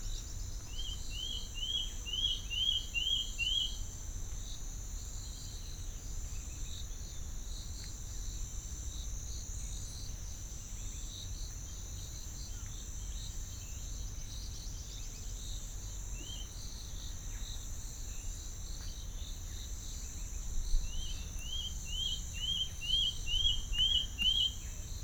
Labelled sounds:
Scrub Greenlet (Hylophilus flavipes)
- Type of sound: song
- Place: Las Lajas, Chiriqui, Panama
- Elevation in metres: 20
- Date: 2017-05-02 06:53
- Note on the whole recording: Singing and foraging in small trees, about 4 to 6 m from me